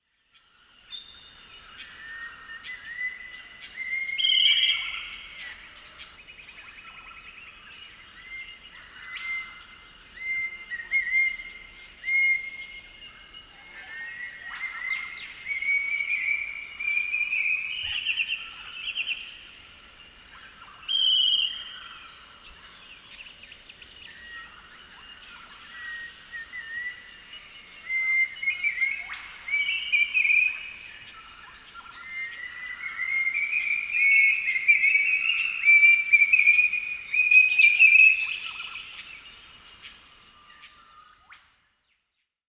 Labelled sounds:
Brush Cuckoo (Cacomantis variolosus)
- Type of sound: call, song
- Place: Coorongooba campground, Wollemi NP, New South Wales, Australia
- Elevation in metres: 280
- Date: 2013-10-25 07:00
- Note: Ascending song phrases and occasional excited 'referee's whistle'